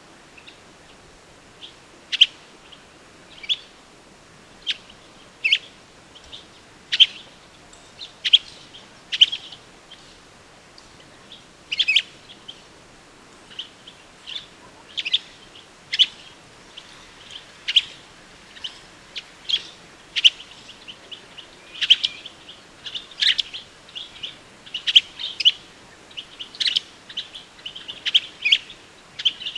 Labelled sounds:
Grey Silky-flycatcher (Ptiliogonys cinereus)
- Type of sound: call